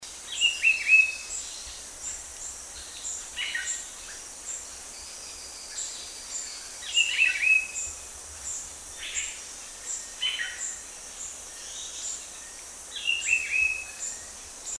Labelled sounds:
Red-tailed Vanga (Calicalicus madagascariensis)
- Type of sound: song
- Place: Chez Arol, Masoala NP, Madagascar
- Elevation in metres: 200
- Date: 2013-12-06 10:00